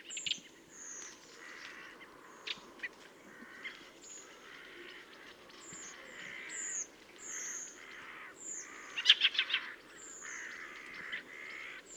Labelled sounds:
Redwing (Turdus iliacus)
- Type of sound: flight call